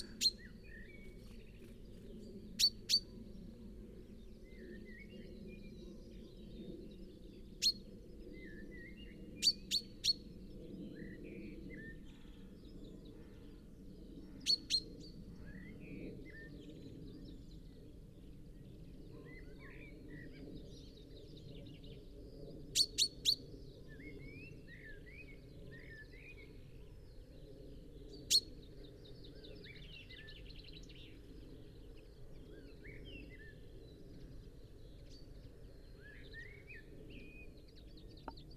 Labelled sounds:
Common Chaffinch (Fringilla coelebs)
- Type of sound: call
- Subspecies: coelebs
- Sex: female
- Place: Ryedale District, (near Helperthorpe), North Yorkshire, England, United Kingdom
- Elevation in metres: 80
- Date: 2019-03-28 05:52